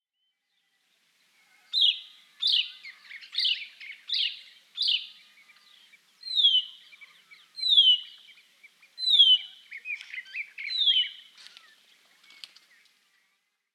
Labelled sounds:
Horsfield's Bronze Cuckoo (Chrysococcyx basalis)
- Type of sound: call, song
- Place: Tibooburra, New South Wales, Australia
- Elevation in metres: 190
- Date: 2016-09-06 08:00
- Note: 'Chirrups' and typical descending whistles